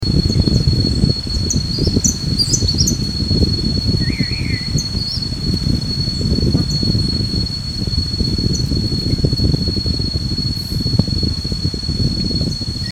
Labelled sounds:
Lemon-throated Leaf Warbler (Phylloscopus cebuensis)
- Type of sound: call
- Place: Quezon National Forest Park, Quezon Province, Luzon, Philippines
- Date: 2007-10-04
- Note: calls, possibly alarm calls, of bird on branch